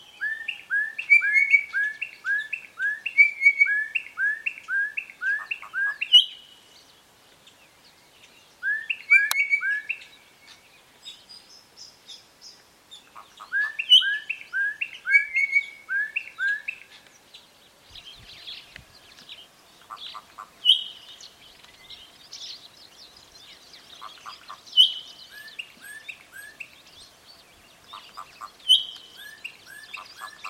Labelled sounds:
Bokmakierie (Telophorus zeylonus)
- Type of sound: duet, song
- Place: Breede River DC, Cape Winelands, Western Cape, South Africa
- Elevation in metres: 440
- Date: 2017-07-10 11:47
- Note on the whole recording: bokbokbok chik and twirly-whirly-whirly phrases departure call churrr at very end